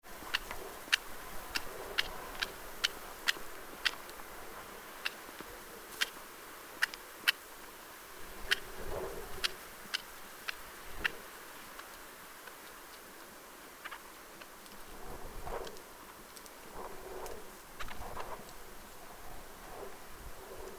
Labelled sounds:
Grey Partridge (Perdix perdix)
- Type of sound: call
- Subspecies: lucida
- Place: Krowie Bagno, Poland
- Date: 2010-02-06 14:40
- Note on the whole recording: Call of 4 birds - awarnes and after in flight; -28stC, subspecies probable